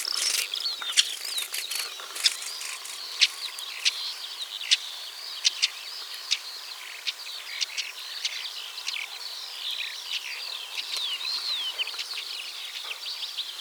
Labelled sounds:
Eurasian Tree Sparrow (Passer montanus)
- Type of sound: flight call
- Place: Gmina Hańsk (near Wojciechów), włodawski, lubelskie, Poland
- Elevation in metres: 160
- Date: 2019-03-20 09:00